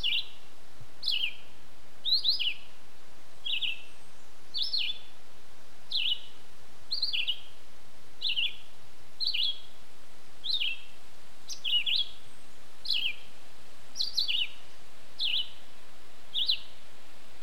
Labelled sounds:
Red-eyed Vireo (Vireo olivaceus)
- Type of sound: song